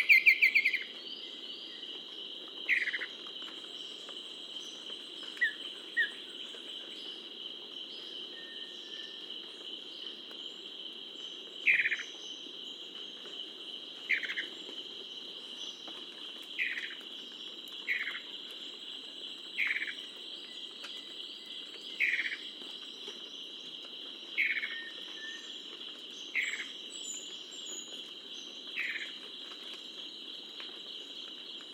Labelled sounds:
Bicolored Antvireo (Dysithamnus occidentalis)